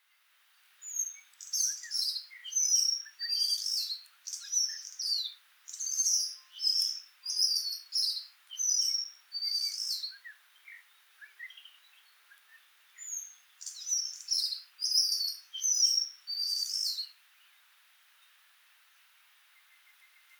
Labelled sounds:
White-gorgeted Flycatcher (Anthipes monileger)
- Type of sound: song
- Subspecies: leucops
- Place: Tad Fane, Paksong KM38, Champasak, Laos
- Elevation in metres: 950
- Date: 2022-02-01 06:50
- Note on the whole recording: Different bird from XC700626 and XC700627